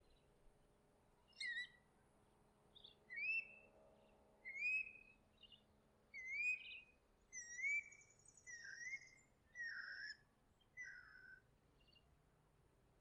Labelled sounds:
Guira Cuckoo (Guira guira)
- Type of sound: song
- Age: adult
- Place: Departamento Colón, Entre Ríos, Argentina
- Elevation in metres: 10
- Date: 2021-01-10 10:30